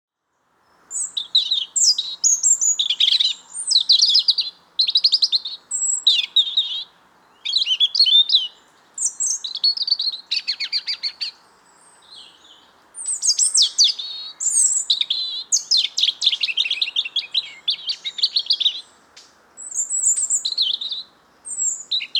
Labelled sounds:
European Robin (Erithacus rubecula)
- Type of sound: song
- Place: L'âne qui vole (near Cordes-sur-Ciel), Tarn, Occitanie, France
- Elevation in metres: 180
- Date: 2022-10-10 09:45